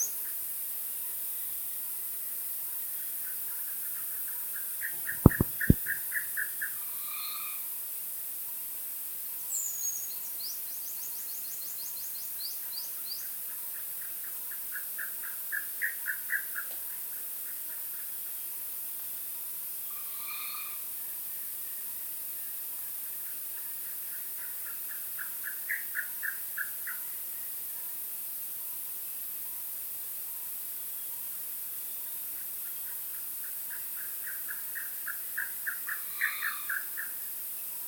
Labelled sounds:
Rufous-sided Broadbill (Smithornis rufolateralis)
- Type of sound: song
- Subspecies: rufolateralis
- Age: adult
- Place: Atewa Ridge, Ghana
- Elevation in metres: 700
- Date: 2021-10-30 10:00